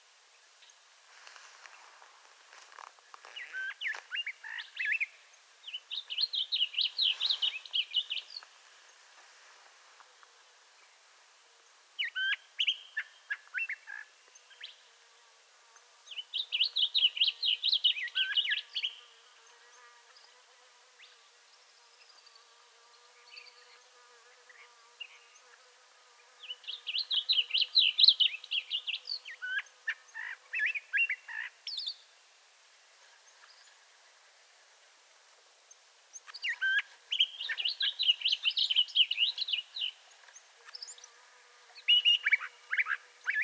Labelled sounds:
Curve-billed Thrasher (Toxostoma curvirostre)